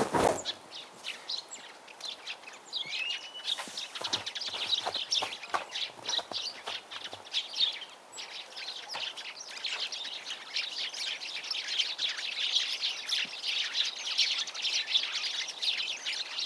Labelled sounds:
Eurasian Tree Sparrow (Passer montanus)
- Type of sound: call